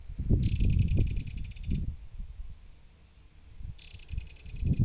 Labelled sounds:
Belted Kingfisher (Megaceryle alcyon)
- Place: Refuge faunique Marguerite-d'Youville, Châteauguay, Roussillon, Québec, Canada
- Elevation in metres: 20
- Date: 2022-09-29 10:30
- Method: in the hand